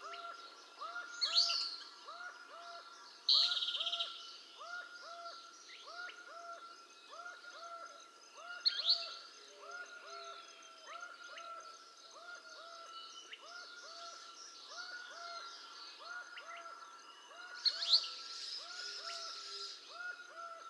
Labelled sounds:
Laughing Falcon (Herpetotheres cachinnans)
- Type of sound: song